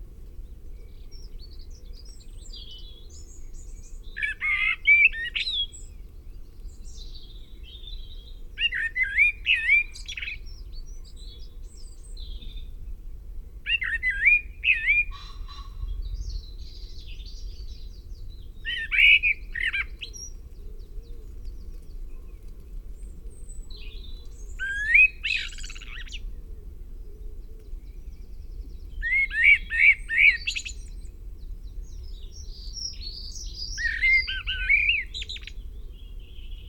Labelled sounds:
Common Blackbird (Turdus merula)
- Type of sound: song